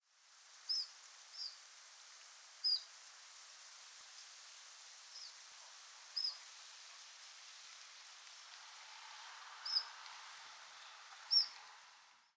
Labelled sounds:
Mountain Chiffchaff (Phylloscopus sindianus)
- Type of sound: call
- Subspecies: lorenzii
- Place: Stepantsminda, Mtskheta-Mtianeti, Georgia
- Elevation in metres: 2100
- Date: 2021-09-20 16:00